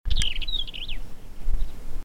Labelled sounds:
Western Black-eared Wheatear (Oenanthe hispanica)
- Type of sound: song
- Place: Campiña (near Andújar), Jaén, Andalucía, Spain
- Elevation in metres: 480
- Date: 2013-05-27 13:00